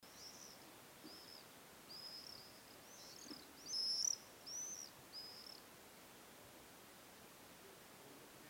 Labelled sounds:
Common Swift (Apus apus)
- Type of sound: flight call
- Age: adult
- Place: Grand-Laviers, Somme, Hauts-de-France, France
- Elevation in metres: 30
- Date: 2020-07-13 14:00